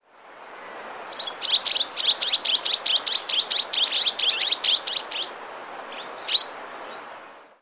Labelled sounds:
Southern Rough-winged Swallow (Stelgidopteryx ruficollis)
- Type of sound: call
- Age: adult
- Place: Memorias del Bosque, Alejandría, Antioquia, Colombia
- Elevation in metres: 1700
- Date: 2020-03-29 08:24